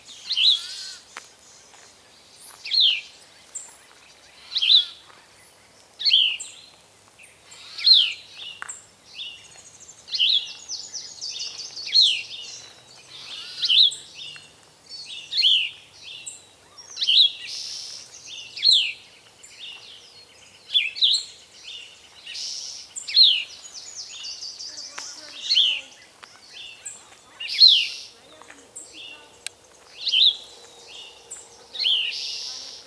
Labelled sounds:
Cassin's Vireo (Vireo cassinii)
- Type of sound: song
- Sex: male
- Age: adult
- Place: Kelseyville, Lake County, California, United States
- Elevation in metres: 650
- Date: 2022-05-04 08:00